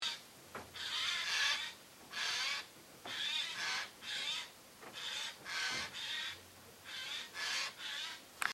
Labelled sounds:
Eurasian Jay (Garrulus glandarius)
- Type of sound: alarm call
- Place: Loen, Sogn og Fjordane, Sande, Norway
- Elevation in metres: 10
- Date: 2014-08-26 16:00